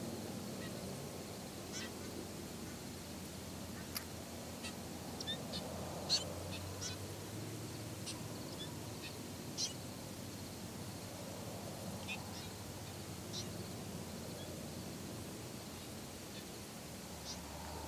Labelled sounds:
Trumpeter Finch (Bucanetes githagineus)
- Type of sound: flight call, nocturnal flight call
- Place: Province de Boulemane, Fès-Meknès, Morocco
- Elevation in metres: 950
- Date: 2020-06-03 00:20